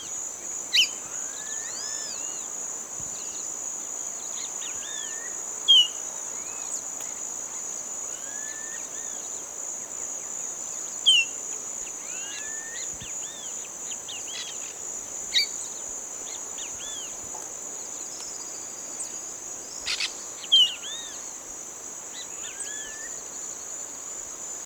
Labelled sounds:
Plumbeous Seedeater (Sporophila plumbea)